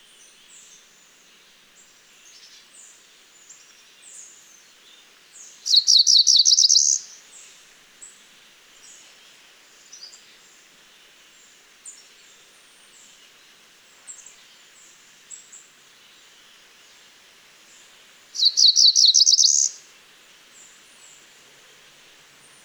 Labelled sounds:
Cerulean Warbler (Setophaga cerulea)
- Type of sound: song